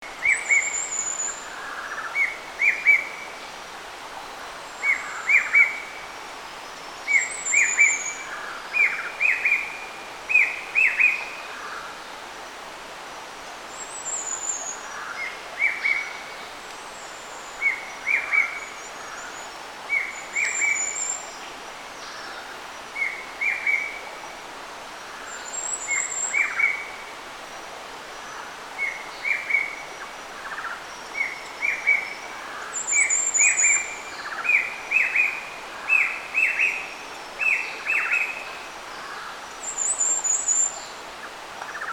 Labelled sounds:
Dark Hawk-Cuckoo (Hierococcyx bocki)
- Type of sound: song
- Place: Mount Kinabalu, Sabah, Borneo, Malaysia
- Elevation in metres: 1540
- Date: 2010-03-19
- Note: This is usually now called Dark Hawk Cuckoo Hierococcyx bocki. It is resident on Mt Kinabalu